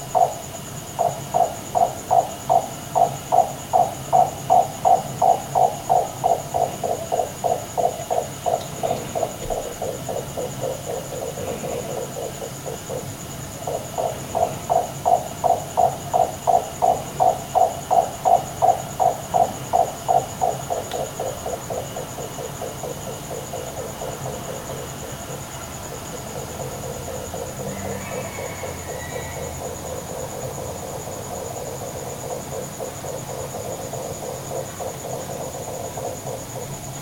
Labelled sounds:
Large-tailed Nightjar (Caprimulgus macrurus)